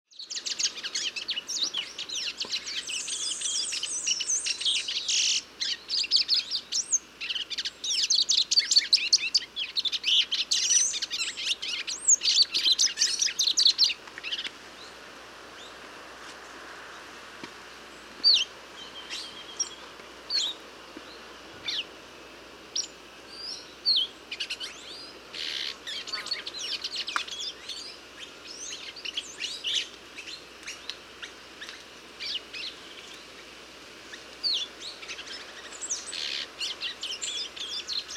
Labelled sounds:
Variable Seedeater (Sporophila corvina)
- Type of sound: song
- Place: Cerro Azul area, Panama
- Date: 2015-02-23 10:00